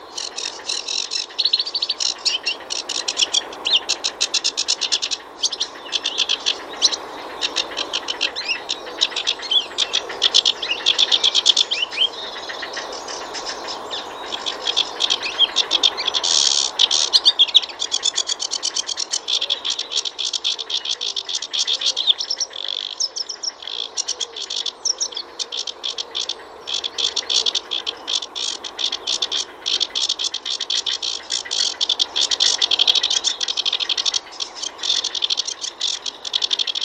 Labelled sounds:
Sedge Warbler (Acrocephalus schoenobaenus)
- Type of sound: song